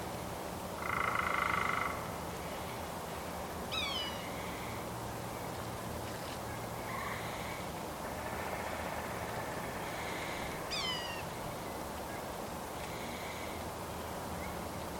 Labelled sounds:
Yellow-bellied Sapsucker (Sphyrapicus varius)
- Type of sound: call
- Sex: male
- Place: Cincinnati, Hamilton County, Ohio, United States
- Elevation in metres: 180
- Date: 2024-02-05 14:24
- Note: Male calling from sap wells of sugar maple in deciduous woodland upslope from a steep ravine. Also an unknown species of woodpecker drumming. I had five other species of woodpeckers here at this site on this day